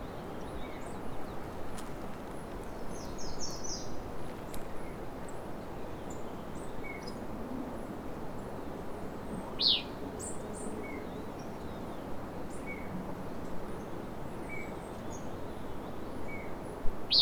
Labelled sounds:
Mountain Elaenia (Elaenia frantzii)
- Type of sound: song